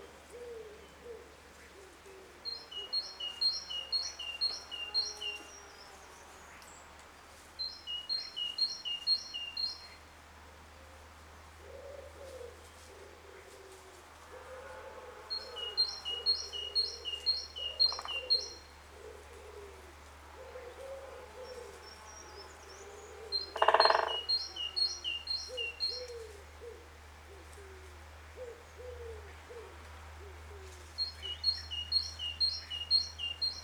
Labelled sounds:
Great Tit (Parus major)
- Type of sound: song